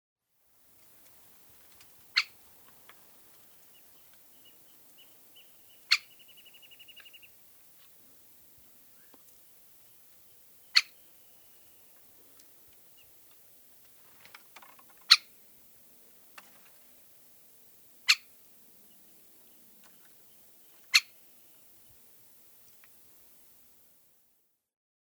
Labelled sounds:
California Thrasher (Toxostoma redivivum)
- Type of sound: call
- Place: Kitchen Creek Rd, south section, Cleveland National Forest, San Diego County, California, United States
- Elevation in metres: 1300
- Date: 2021-06-26 05:17